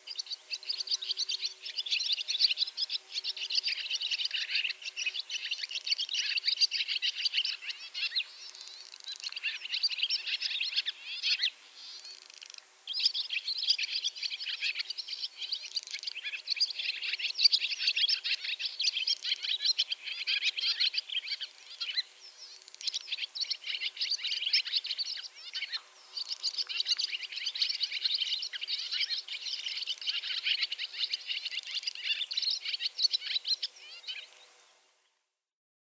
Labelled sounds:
Barn Swallow (Hirundo rustica)
- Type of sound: song